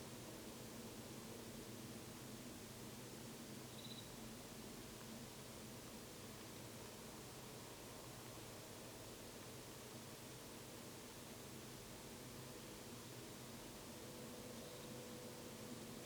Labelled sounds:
Snow Bunting (Plectrophenax nivalis)
- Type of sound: call, flight call, nocturnal flight call
- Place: Great Britain (near Scopwick), Lincolnshire, England, United Kingdom
- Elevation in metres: 20
- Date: 2022-11-29 00:23